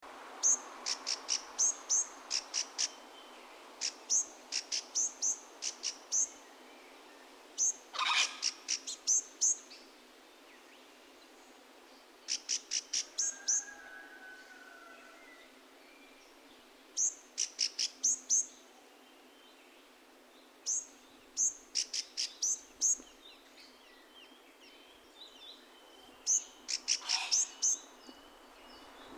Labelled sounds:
Brown Thornbill (Acanthiza pusilla)
- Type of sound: Call
- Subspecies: diemenensis
- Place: Tasman NP. TAS, Australia
- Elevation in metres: 30
- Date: 2009-11-07